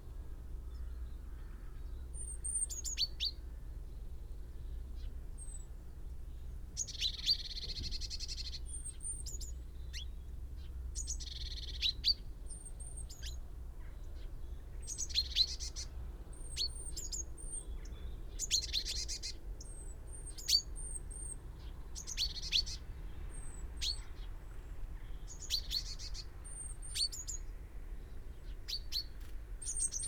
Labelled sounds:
Eurasian Blue Tit (Cyanistes caeruleus)
- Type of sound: call